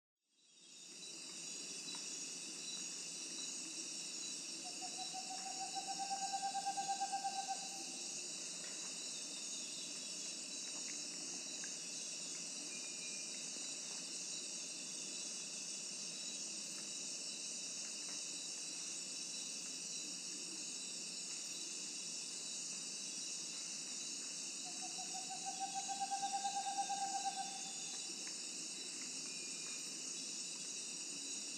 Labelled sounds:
Tawny-bellied Screech Owl (Megascops watsonii)
- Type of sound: song
- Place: Reserva Florestal Adolpho Ducke, Manaus, Amazonas, Brazil
- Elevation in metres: 80
- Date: 2014-07-18 20:00